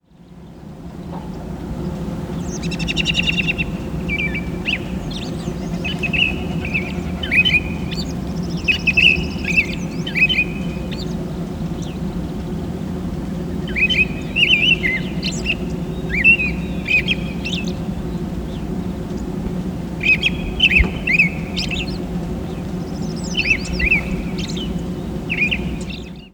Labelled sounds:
American Robin (Turdus migratorius)
- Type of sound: song
- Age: adult
- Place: Nome, Nome Census Area, Alaska, United States
- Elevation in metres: 40
- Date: 2023-06-04 08:57
- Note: natural vocalization from a bird on a short bush